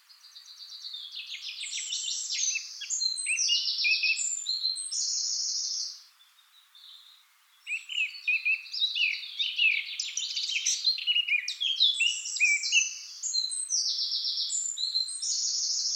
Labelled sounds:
Eurasian Blackcap (Sylvia atricapilla)